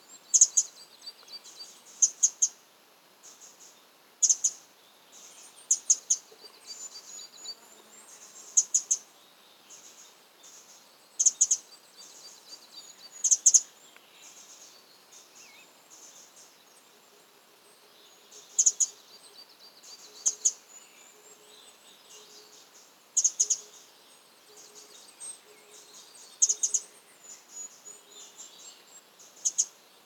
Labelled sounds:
Eurasian Wren (Troglodytes troglodytes)
- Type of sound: call